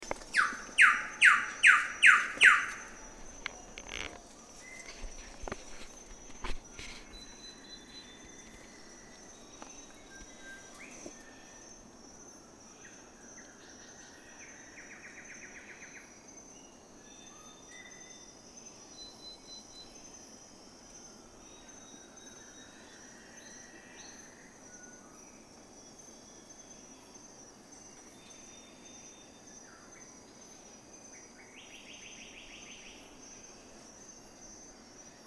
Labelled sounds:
Wilson's Bird-of-paradise (Diphyllodes respublica)
- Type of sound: song
- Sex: male
- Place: Selat Sagawin, Batanta, Raja Ampat, West Papua, Indonesia
- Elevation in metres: 340
- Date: 2013-07-31 06:30